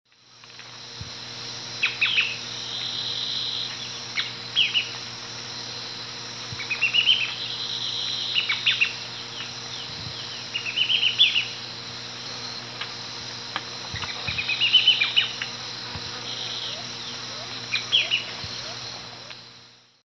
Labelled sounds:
Mouse-colored Tyrannulet (Phaeomyias murina)
- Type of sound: call, song
- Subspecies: wagae
- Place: Loreto: 3 km SE of Jeberos, Peru
- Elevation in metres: 165